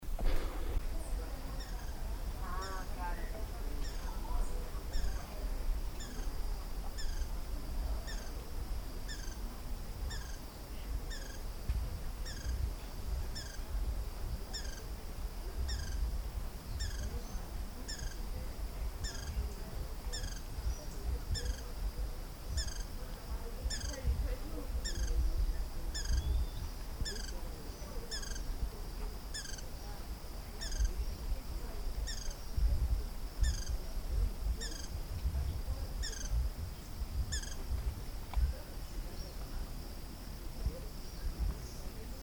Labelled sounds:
Brazilian Ruby (Clytolaema rubricauda)
- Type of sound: Song
- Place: Parque Nacional Itatiaia (Hotel Simon), Rio de Janeiro, Brazil
- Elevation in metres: 1080
- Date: 2004-02-23